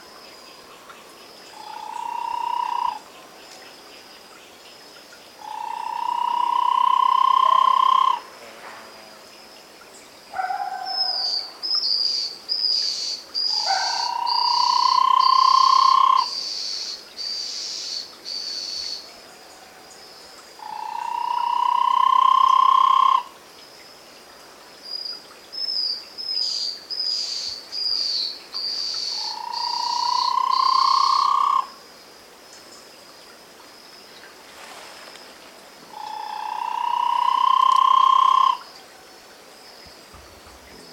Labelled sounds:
White-breasted Tapaculo (Eleoscytalopus indigoticus)
- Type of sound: song
- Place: Bairro do Guaraú, Peruíbe, São Paulo State, Brazil
- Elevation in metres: 20
- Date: 2018-04-10 07:30